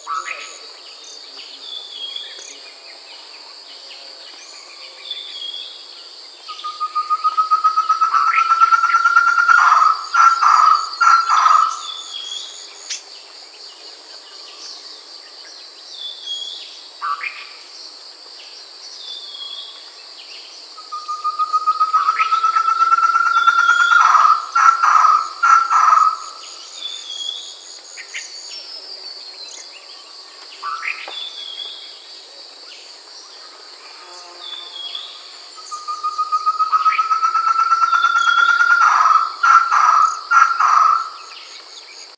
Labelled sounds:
Ferruginous Partridge (Caloperdix oculeus)
- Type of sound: song